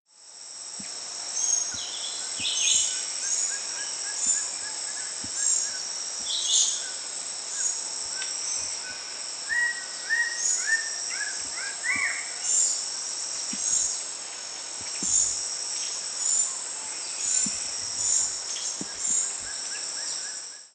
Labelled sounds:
Flame-crested Tanager (Loriotus cristatus)
- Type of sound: song
- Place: Kourou, piste de la Montagne Plomb, French Guiana
- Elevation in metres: 10
- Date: 2020-07-16 08:30